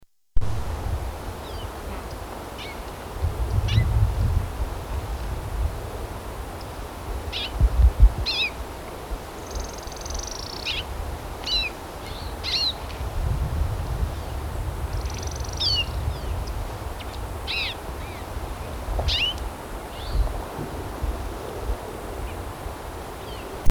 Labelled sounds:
Thick-billed Siskin (Spinus crassirostris)
- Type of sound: call
- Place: Mantanay, Cusco, Peru
- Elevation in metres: 4260
- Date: 2003-07-11 11:45
- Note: Leptasthenura xenothorax singing in the background